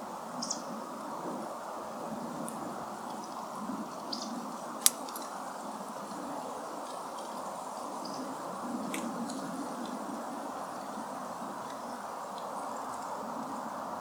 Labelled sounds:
Eurasian Woodcock (Scolopax rusticola)